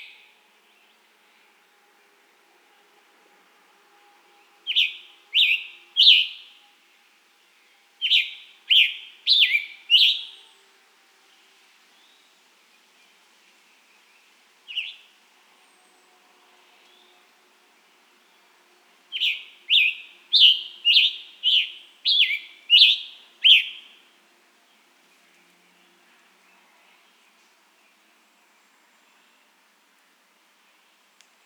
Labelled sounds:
Scarlet Tanager (Piranga olivacea)